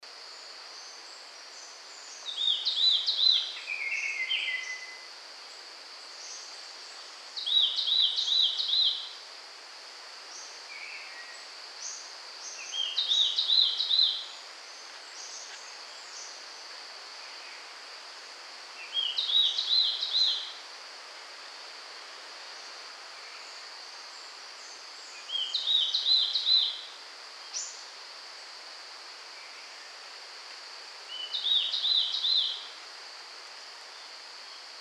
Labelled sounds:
Elegant Tit (Pardaliparus elegans)
- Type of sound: song
- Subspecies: visayanus
- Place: Nug-As Forest, Alcoy, Cebu, Central Visayas, Philippines
- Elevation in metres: 750
- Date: 2020-03-04 10:15